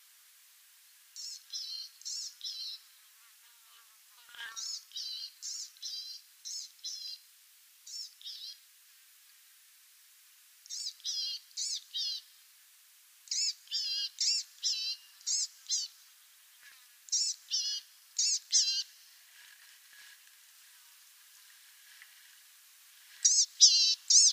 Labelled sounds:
Blue-grey Gnatcatcher (Polioptila caerulea)